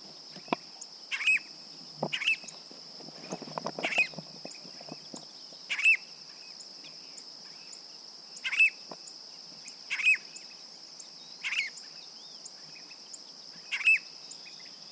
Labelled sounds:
Yellow-rumped Marshbird (Pseudoleistes guirahuro)
- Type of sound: alarm call